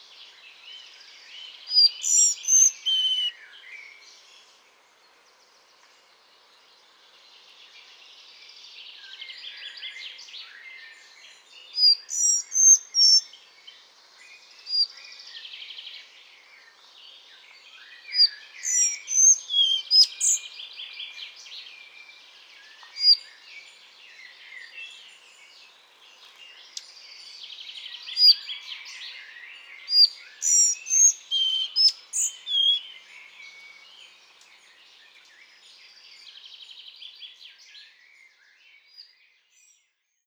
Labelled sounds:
Collared Flycatcher (Ficedula albicollis)
- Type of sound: song